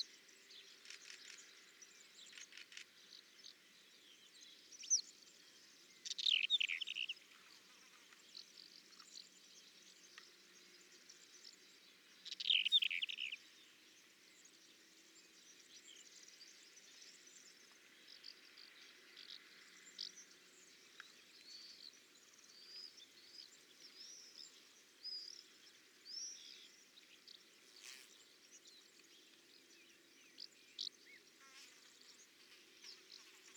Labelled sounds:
Western Black-eared Wheatear (Oenanthe hispanica)